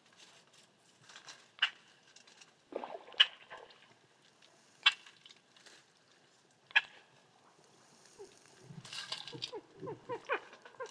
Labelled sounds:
Pied-billed Grebe (Podilymbus podiceps)